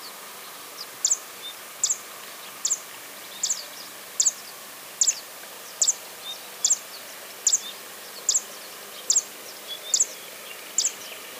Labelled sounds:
Zitting Cisticola (Cisticola juncidis)
- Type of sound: song
- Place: Hoya de Huesca/Plana de Uesca (near Agüero), Huesca, Aragón, Spain
- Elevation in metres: 650
- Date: 2020-07-10 08:00
- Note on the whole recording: High-pass 2000hz Normalized -6db